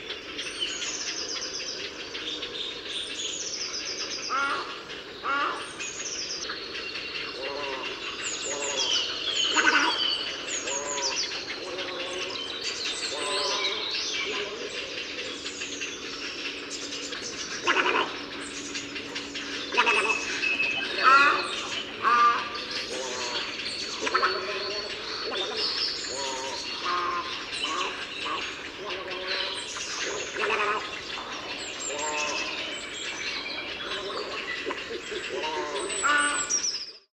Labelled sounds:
Little Egret (Egretta garzetta)
- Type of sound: call